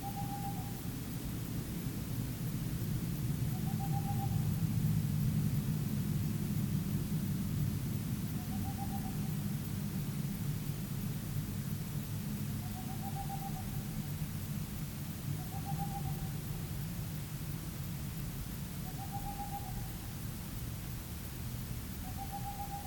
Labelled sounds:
Boreal Owl (Aegolius funereus)